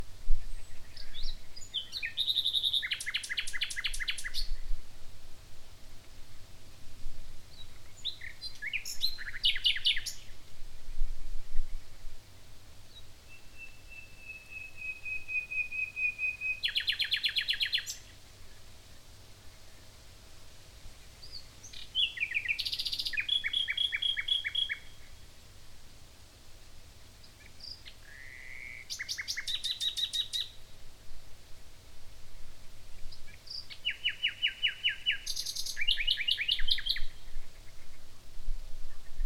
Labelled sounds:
Common Nightingale (Luscinia megarhynchos)
- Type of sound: song
- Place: Biologische Station Illmitz, Neusiedl am See, Burgenland, Austria
- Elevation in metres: 120
- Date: 2021-05-29 23:00